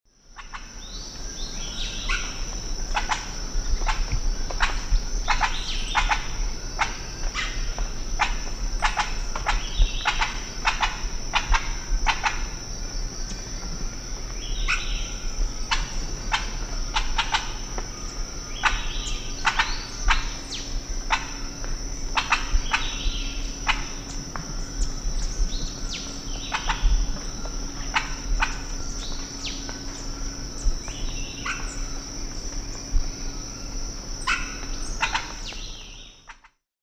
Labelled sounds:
Green Oropendola (Psarocolius viridis)
- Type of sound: call
- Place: Napo: ‘Jatun Sacha Biological Station’ area, right bank of Río Napo, Ecuador
- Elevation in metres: 450
- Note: Moore et al. 2013: Bird Sounds of Ecuador DVD. 1-2 birds